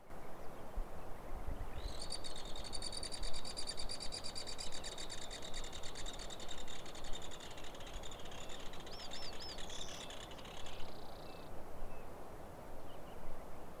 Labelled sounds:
Bogota Rail (Rallus semiplumbeus)
- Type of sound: song
- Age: adult
- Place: PNN Chingaza, Laguna de Chingaza, Colombia
- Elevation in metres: 3200
- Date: 2015-07-03 09:30